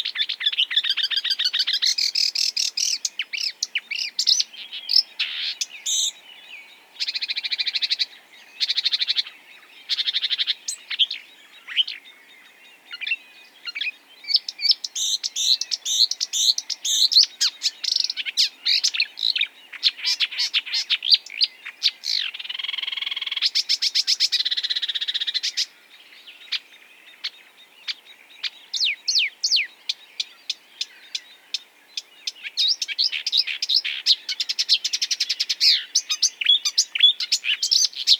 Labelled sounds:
Marsh Warbler (Acrocephalus palustris)
- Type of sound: song